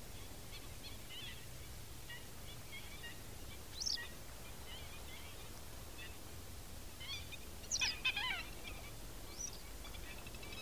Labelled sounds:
Western Yellow Wagtail (Motacilla flava)
- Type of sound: song